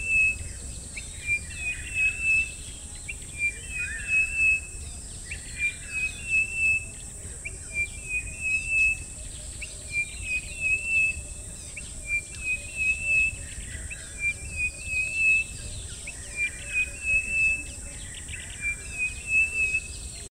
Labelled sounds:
Orange-breasted Bushshrike (Chlorophoneus sulfureopectus)
- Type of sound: song